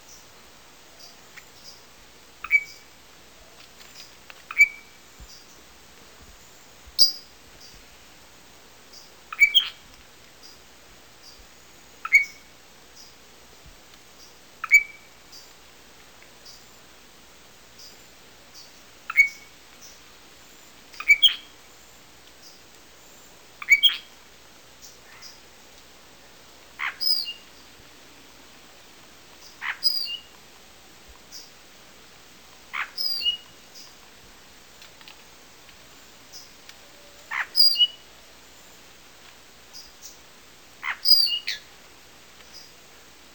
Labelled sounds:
Black Catbird (Melanoptila glabrirostris)
- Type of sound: song
- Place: Cozumel Island, Quintana Roo, Mexico
- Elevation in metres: 0
- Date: 1998-12-01 16:00
- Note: ID certainty 100%. (Archiv. tape 71 side A track 56 seq. B)